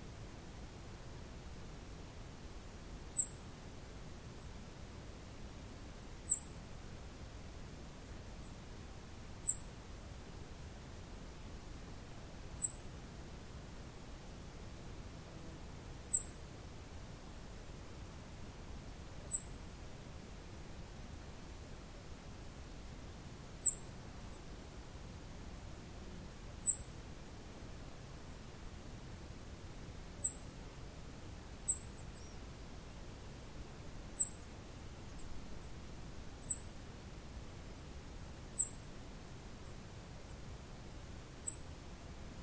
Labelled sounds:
Rock Bunting (Emberiza cia)
- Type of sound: call